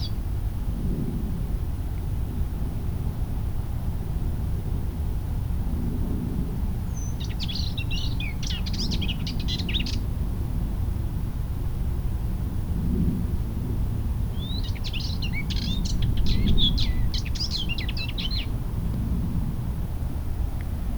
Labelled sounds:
Eastern Subalpine Warbler (Curruca cantillans)
- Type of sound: song